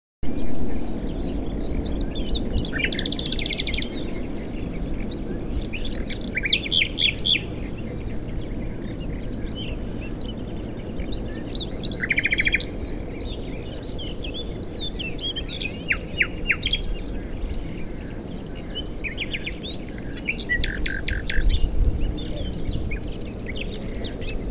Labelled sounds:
Common Nightingale (Luscinia megarhynchos)
- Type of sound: song
- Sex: male
- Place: Drăgășani, Vâlcea County, Romania
- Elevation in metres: 140
- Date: 2023-04-22 08:15